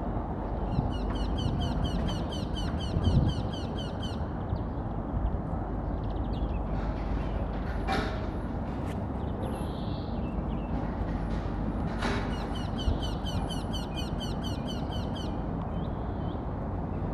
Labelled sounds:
Eurasian Wryneck (Jynx torquilla)
- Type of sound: song
- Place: Davydiv, Pustomytivs'kyi district, L'vivs'ka oblast, Ukraine
- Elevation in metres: 320
- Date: 2021-05-20 08:00